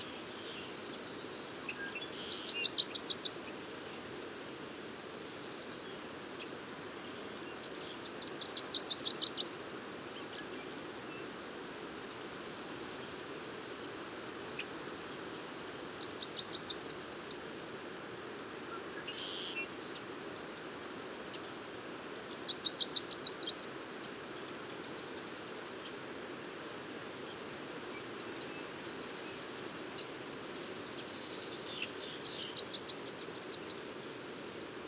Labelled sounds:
Common Yellowthroat (Geothlypis trichas)
- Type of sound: song